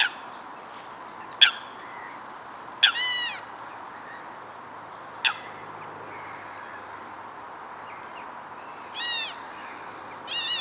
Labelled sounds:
Black-headed Gull (Chroicocephalus ridibundus)